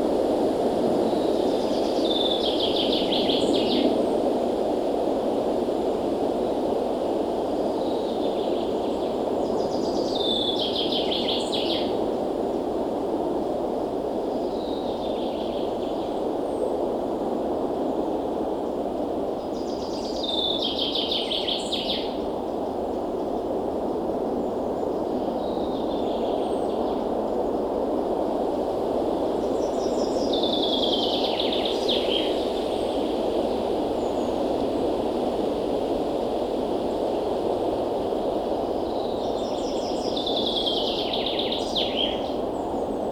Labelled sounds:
Stock Dove (Columba oenas)
- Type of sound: song